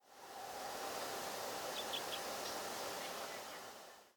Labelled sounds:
Tawny Pipit (Anthus campestris)
- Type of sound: nocturnal flight call
- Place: Tarnos, Landes, Nouvelle-Aquitaine, France
- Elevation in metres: 40
- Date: 2020-09-06 03:32
- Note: Social calls Filters used : high pass filter : 2000 kHz - 12 dB, amplify : 15 dB, fade in, fade out